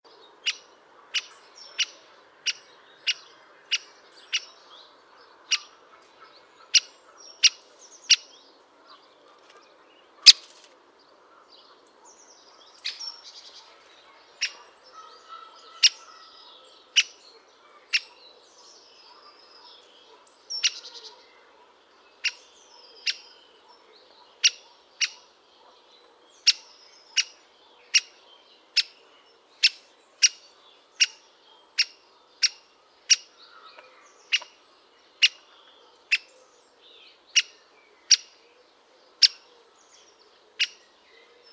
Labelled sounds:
Great Spotted Woodpecker (Dendrocopos major)
- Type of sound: call
- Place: Geel, Antwerpen, Vlaanderen, Belgium
- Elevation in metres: 20
- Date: 2021-03-08 18:35